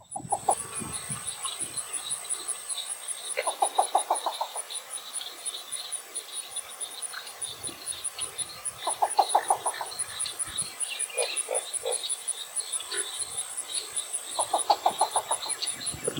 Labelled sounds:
Least Bittern (Ixobrychus exilis)
- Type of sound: song
- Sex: male
- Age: adult
- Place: Mallory Swamp, Lafayette County, Florida, United States
- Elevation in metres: 20
- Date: 2020-04-25 10:30
- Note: Two birds were heard issuing the "chuckle" aka "coo-coo-coo" song of the species. Sadly the second bird isn't heard in the recording. This is a segment cut from a much longer recording during a brief pause in the gusty wind. Noise reduction was applied in Audacity